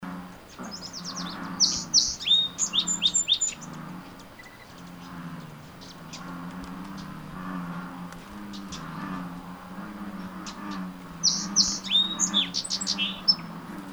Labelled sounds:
Song Sparrow (Melospiza melodia)
- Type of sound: song
- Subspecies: fallax
- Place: San Bernardino National Wildlife Refuge, Cochise County, Arizona, United States
- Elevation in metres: 1100
- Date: 2011-05-11 07:09